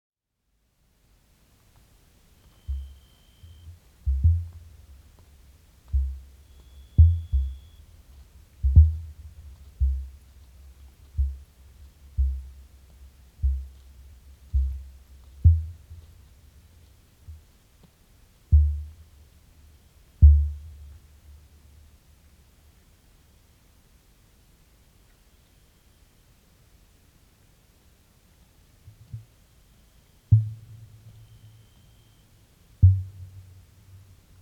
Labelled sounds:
Emu (Dromaius novaehollandiae)
- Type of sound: drumming
- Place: Paroo Darling National Park, New South Wales, Australia
- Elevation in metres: 120
- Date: 2020-08-29 23:30
- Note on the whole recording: Two birds drumming at night